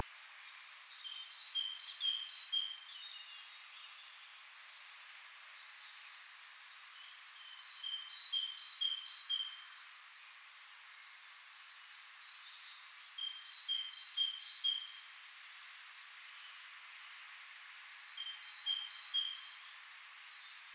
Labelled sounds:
Great Tit (Parus major)
- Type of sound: song
- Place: Maarn, Utrechtse Heuvelrug, Utrecht, Netherlands
- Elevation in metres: 10
- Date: 2019-03-31 05:00
- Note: slightly abberrant call